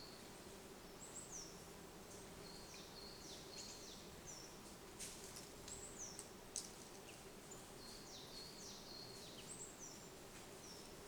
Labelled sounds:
Eurasian Treecreeper (Certhia familiaris)
- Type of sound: call